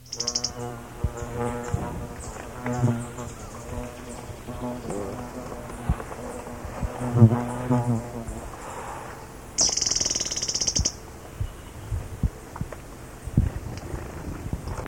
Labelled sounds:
Cinnamon Flycatcher (Pyrrhomyias cinnamomeus)
- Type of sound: song
- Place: Provincia de Napo, Ecuador
- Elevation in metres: 2800
- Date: 2004-04-13 17:30